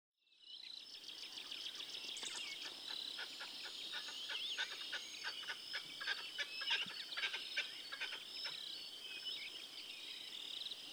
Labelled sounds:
Hildebrandt's Spurfowl (Pternistis hildebrandti)
- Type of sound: call
- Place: Plains around Chelinda, Nyika NP, Malawi
- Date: 2017-12-10 17:30